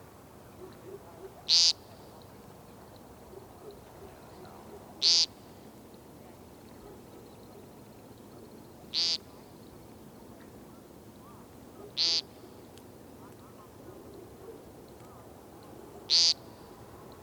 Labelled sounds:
American Woodcock (Scolopax minor)
- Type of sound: flight call, song
- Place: Maumee Bay SP, Ohio, United States
- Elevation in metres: 180
- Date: 2018-05-08 21:40
- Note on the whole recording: Natural vocalization of two birds. One is on the ground doing the beent and the other in the air twittering